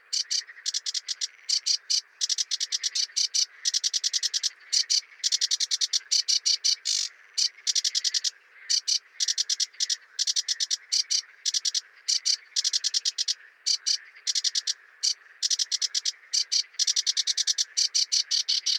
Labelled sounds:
Sedge Warbler (Acrocephalus schoenobaenus)
- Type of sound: song